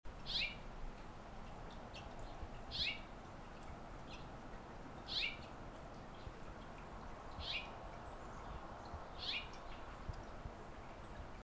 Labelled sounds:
House Finch (Haemorhous mexicanus)
- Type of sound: call
- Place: Langley City, Greater Vancouver, British Columbia, Canada
- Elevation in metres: 20
- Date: 2020-06-14 09:30